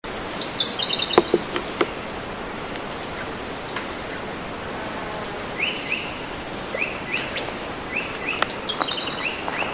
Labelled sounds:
Pink Robin (Petroica rodinogaster)
- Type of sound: song
- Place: Yarra Ranges National Park (near McMahons Creek), Victoria, Australia
- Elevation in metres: 700
- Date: 2015-02-08 10:00